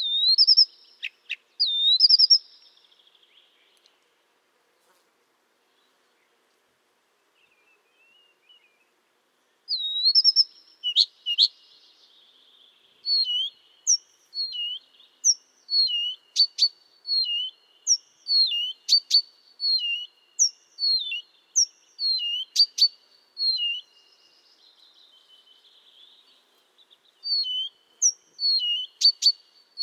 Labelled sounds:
Blyth's Reed Warbler (Acrocephalus dumetorum)
- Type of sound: song